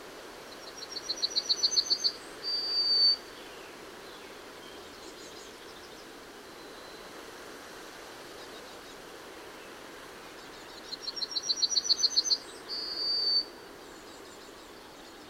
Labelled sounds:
Yellowhammer (Emberiza citrinella)
- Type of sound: song